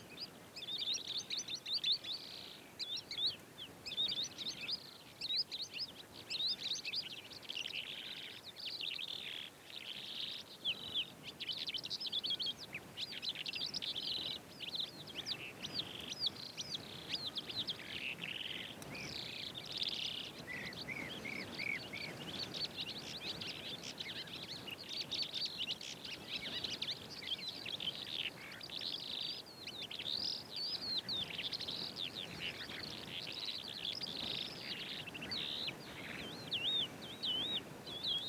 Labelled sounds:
Calandra Lark (Melanocorypha calandra)